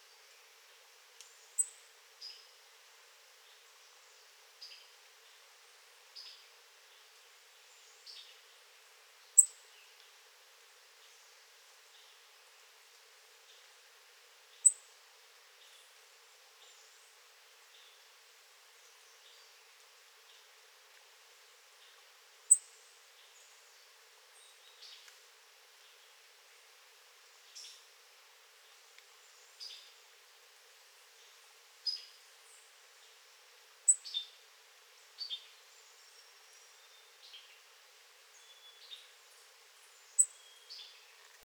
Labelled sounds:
Fiery-throated Fruiteater (Pipreola chlorolepidota)
- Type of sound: call